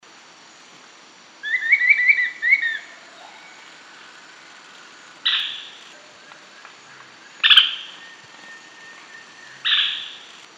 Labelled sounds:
Bright-rumped Attila (Attila spadiceus)
- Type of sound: call
- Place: Rio Juruena, Parque Nacional do Juruena, Cotriguçu, Mato Grosso, Brazil
- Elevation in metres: 190
- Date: 2007-11-26 8:30
- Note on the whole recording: DCB 597-1